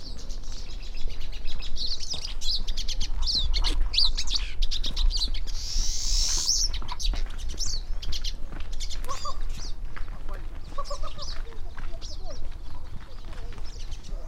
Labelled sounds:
Pine Siskin (Spinus pinus)